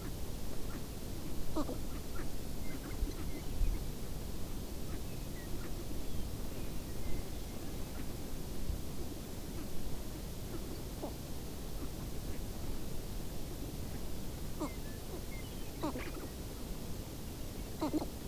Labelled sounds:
Sharp-tailed Grouse (Tympanuchus phasianellus)